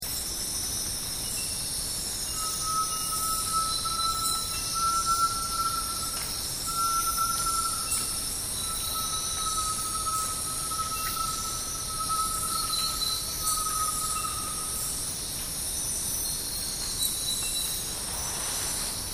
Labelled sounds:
Great Tinamou (Tinamus major)
- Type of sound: song
- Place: Sachavacayoc Lodge, Tambopata, Peru
- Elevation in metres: 270
- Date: 2003-10-12 1:15
- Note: at night